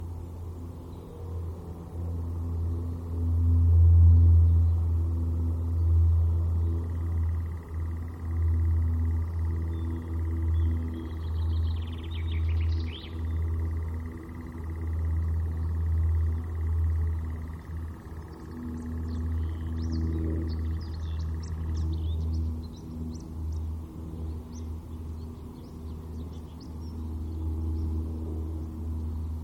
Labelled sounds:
European Nightjar (Caprimulgus europaeus)
- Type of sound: call, song
- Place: Region Hannover (near Langenhagen), Niedersachsen, Germany
- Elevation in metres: 50
- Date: 2021-06-02 22:23